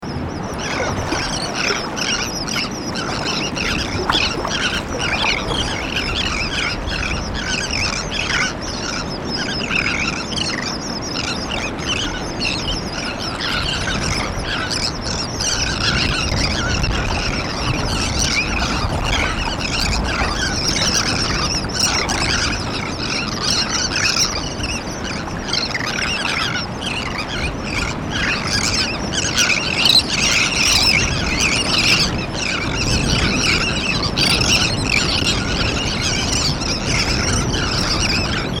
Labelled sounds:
Cabot's Tern (Thalasseus acuflavidus)
- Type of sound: flight call
- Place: Supermercado Nova Compra - Smart Supermercados, Rio Tinto, Paraíba, Brazil
- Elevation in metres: 0
- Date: 2018-09-08 07:30